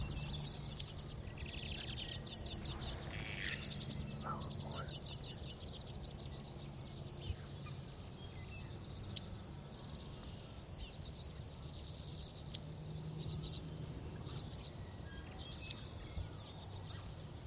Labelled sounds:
New Zealand Fernbird (Poodytes punctatus)
- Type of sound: call
- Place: Mangakino, Taupo District, Waikato, New Zealand
- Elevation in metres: 550
- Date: 2020-01-20 18:00